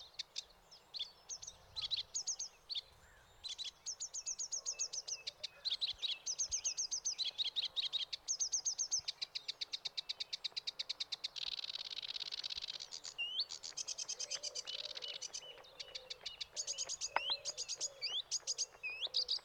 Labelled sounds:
Sedge Warbler (Acrocephalus schoenobaenus)
- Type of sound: song